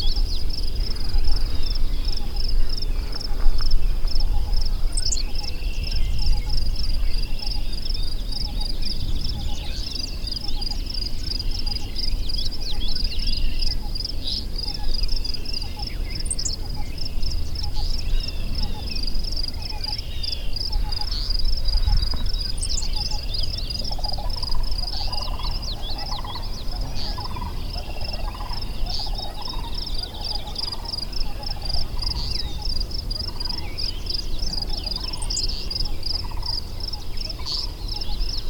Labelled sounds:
Henslow's Sparrow (Centronyx henslowii)
- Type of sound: song